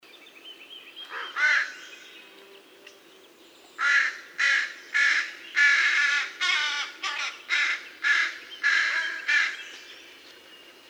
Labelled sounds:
American Crow (Corvus brachyrhynchos)
- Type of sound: call
- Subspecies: hesperis
- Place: Tyhee Lake Provincial Park, near Telkwa, British Columbia, Canada
- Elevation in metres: 500
- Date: 2014-06-22 05:29
- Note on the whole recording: 3rd group recorded today, 2nd recording of it; again, I believe the calls that sound like NW Crow are young American, and this is a family group; interval shortened at 0:46 by nine seconds